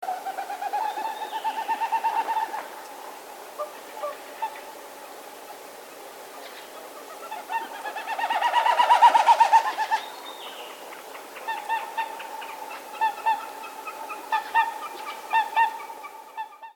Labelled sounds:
Wilson's Snipe (Gallinago delicata)
- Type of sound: call, song
- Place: Vihtasilta, Laukaa, Central Finland, Finland
- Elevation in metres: 80
- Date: 2010-04-25